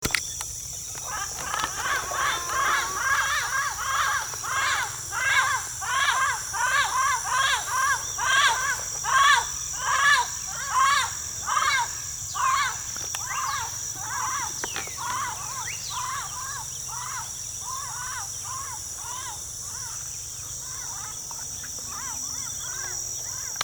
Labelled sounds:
Yellow-headed Amazon (Amazona oratrix)
- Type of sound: call, song
- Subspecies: hondurensis
- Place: Potreros al Oeste de Cuyamel, Departamento de Cortés, Honduras
- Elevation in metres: 10
- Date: 2017-08-13 08:00